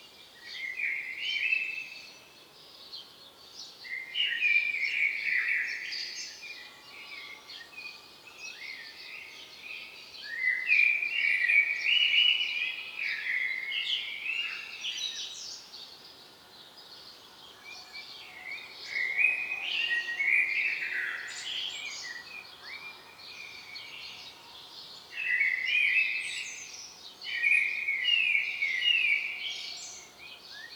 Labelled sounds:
Common Blackbird (Turdus merula)
- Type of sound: song